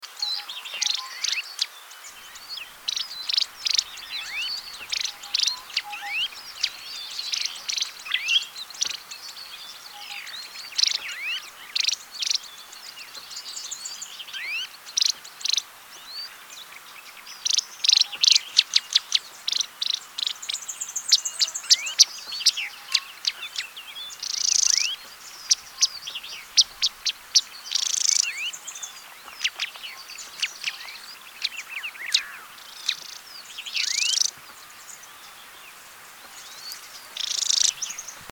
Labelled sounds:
Winding Cisticola (Cisticola marginatus)
- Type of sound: call
- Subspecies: suahelicus
- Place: Arusha National Park, road to Momela Lakes, Arumeru, Arusha Region, Tanzania
- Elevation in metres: 1500
- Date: 2017-11-09 09:23